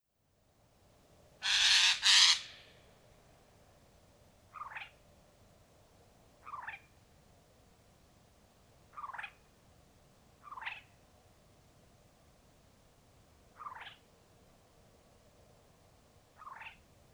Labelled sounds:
Eurasian Jay (Garrulus glandarius)
- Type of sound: call
- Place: Innertavle östra, Umeå Municipality, Västerbottens län, Sweden
- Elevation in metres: 20
- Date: 2021-03-14 08:00